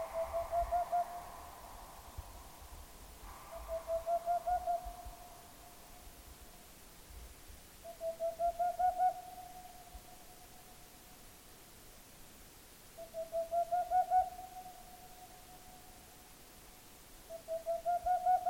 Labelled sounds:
Boreal Owl (Aegolius funereus)
- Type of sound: song